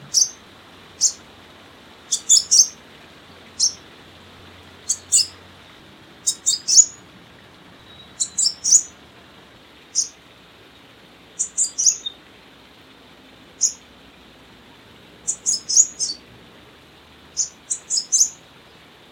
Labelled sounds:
Crimson Sunbird (Aethopyga siparaja)
- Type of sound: call
- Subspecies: siparaja
- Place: Kinta District (near Kampung Kepayang), Negeri Perak, Malaysia
- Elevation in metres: 50
- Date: 2019-06-21 09:00